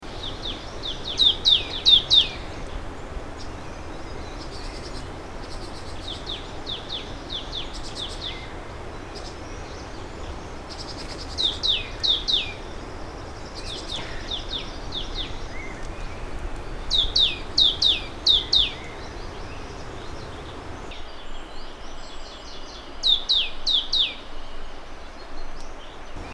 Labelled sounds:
Green-backed Tit (Parus monticolus)
- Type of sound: song
- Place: Foping Nature Reserve, Qinling Mountains, Shaanxi, China
- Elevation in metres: 1500
- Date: 2012-05-20 17:30